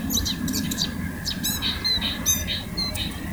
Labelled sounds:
Marsh Warbler (Acrocephalus palustris)
- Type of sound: song
- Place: Giessen (near Lich), Giessen, Hessen, Germany
- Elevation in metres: 170
- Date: 2022-06-02 22:00